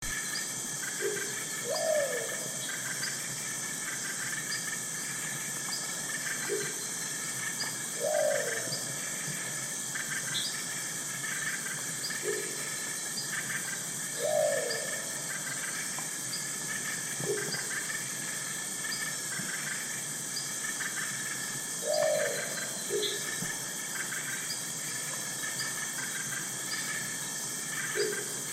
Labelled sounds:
Crested Owl (Lophostrix cristata)
- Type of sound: song, couple song
- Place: Cujubim, Rondônia, Brazil
- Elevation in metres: 110
- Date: 2014-11-06 19:30